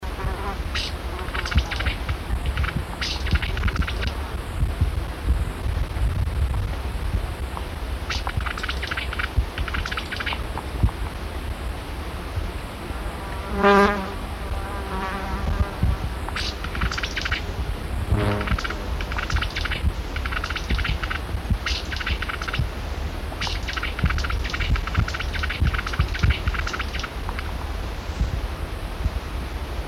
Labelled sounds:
Red-tailed Comet (Sappho sparganurus)
- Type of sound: song
- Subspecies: sapho
- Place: Chuquisaca: ca. 2 km S Portillo, Bolivia
- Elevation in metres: 3000
- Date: 1995-04-09
- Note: Alder thicket. Ref.: NK CXIB 494-505